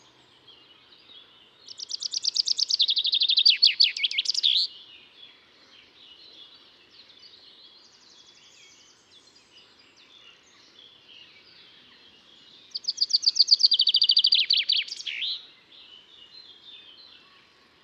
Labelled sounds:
Common Chaffinch (Fringilla coelebs)
- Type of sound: song
- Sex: male
- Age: adult
- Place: Arrondissement d’Ath (near Bernissart), Hainaut, Wallonia, Belgium
- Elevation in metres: 20
- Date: 2023-05-14 08:00